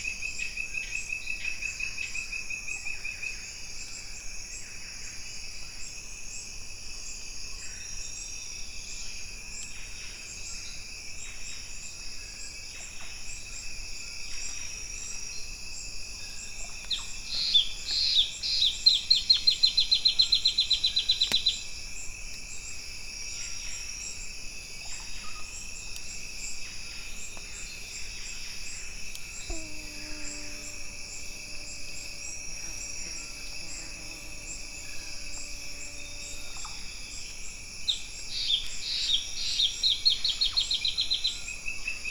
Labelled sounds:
Striated Antbird (Drymophila devillei)
- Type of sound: song